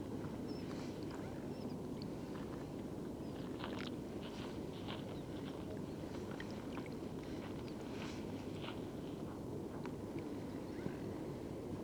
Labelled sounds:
Horned Lark (Eremophila alpestris)
- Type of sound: song
- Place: Saint-Quentin-en-Tourmont, Somme, Picardy, France
- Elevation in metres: 10
- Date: 2018-12-27 09:00